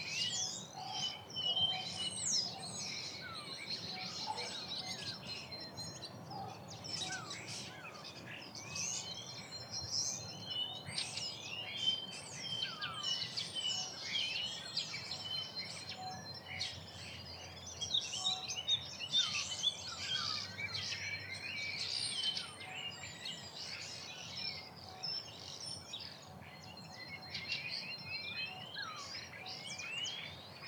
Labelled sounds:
Short-toed Treecreeper (Certhia brachydactyla)